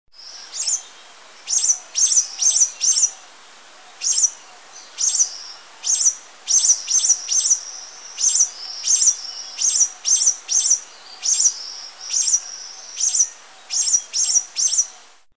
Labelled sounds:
Blue-winged Mountain Tanager (Anisognathus somptuosus)
- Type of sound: dawn song
- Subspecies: cyanopterus
- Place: Nariño: La Planada, Colombia
- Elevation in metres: 1800